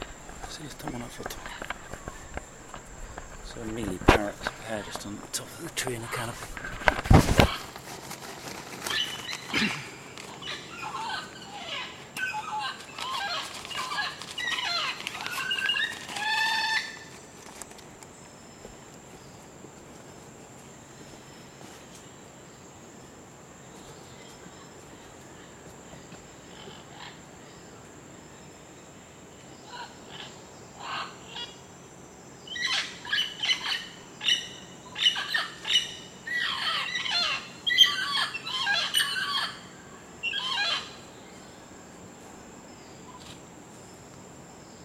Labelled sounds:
Southern Mealy Amazon (Amazona farinosa)
- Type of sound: song